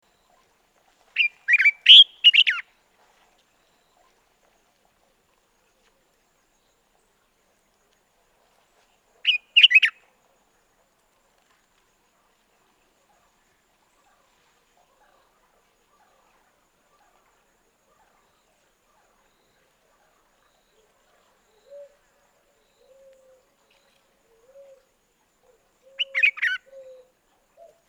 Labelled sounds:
Common Bulbul (Pycnonotus barbatus)
- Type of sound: song
- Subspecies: schoanus
- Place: Melka Ghebdu, Ethiopia
- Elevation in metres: 1300
- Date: 2014-12-21 16:45
- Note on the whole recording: songs from one of a pair of birds perched at mid-height in tall thornscrub along a dry, rocky streambed